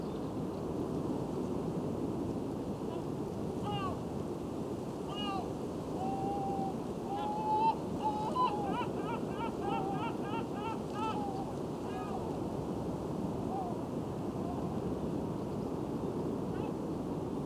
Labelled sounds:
Yellow-legged Gull (Larus michahellis)
- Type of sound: call, song
- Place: Le Grau du Roi, France
- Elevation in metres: 0
- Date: 2018-03-31 07:00